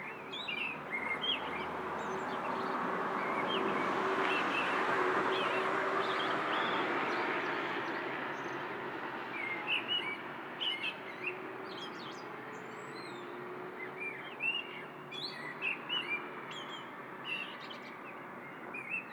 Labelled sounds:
Common Blackbird (Turdus merula)
- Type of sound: song